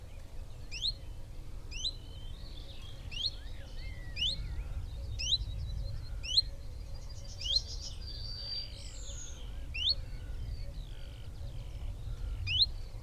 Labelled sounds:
Common Chiffchaff (Phylloscopus collybita)
- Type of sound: call, song
- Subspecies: collybita
- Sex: female, male
- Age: adult
- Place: Ryedale District (near Helperthorpe), North Yorkshire, England, United Kingdom
- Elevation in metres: 80
- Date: 2022-06-04 06:21
- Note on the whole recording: Chiffchaff call ... song ... xlr SASS on tripod to Zoom H5 ... unattended time edited from extended recoriding ... background noise ... female visiting nest with food ... male singing from tree opposite nest